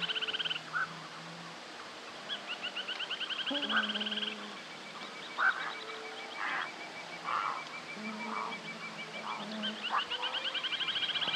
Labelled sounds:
Cinereous-breasted Spinetail (Synallaxis hypospodia)